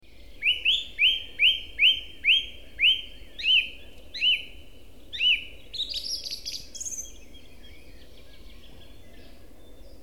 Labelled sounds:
Song Thrush (Turdus philomelos)
- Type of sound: song
- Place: Forest at Subotica Sands (near Kelebija), Severnobački okrug, Vojvodina, Serbia
- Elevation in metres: 130
- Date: 2017-05-07 17:00
- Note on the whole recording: Bird singing at a top of a pine (Pinus nigra)